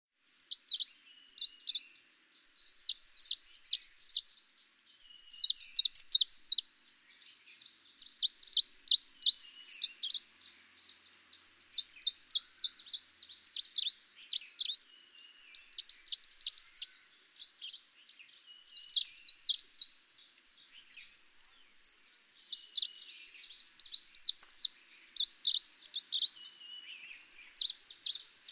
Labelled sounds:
Blyth's Leaf Warbler (Phylloscopus reguloides)
- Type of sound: call, song
- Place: Shilong - Cherrapunjee rd, Meghalaya, India
- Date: 2018-03-27 10:00